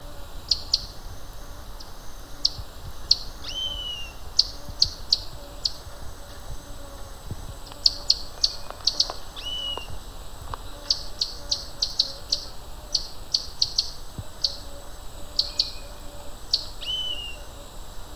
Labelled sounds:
Black-throated Antbird (Myrmophylax atrothorax)
- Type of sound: call
- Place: Cucuy road north of Sao Gabriel da Cachoeira, Amazonas, Brazil
- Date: 2006-07-20 16:00
- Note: ID certainty 100%. (Archiv. tape 392 side B track 25 seq. A)